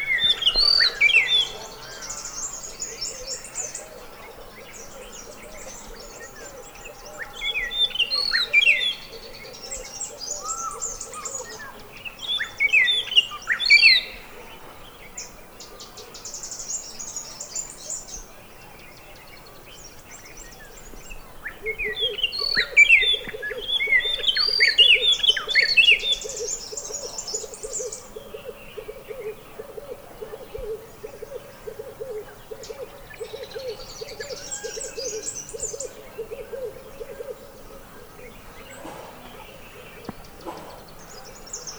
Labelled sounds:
White-browed Robin-Chat (Cossypha heuglini)
- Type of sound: song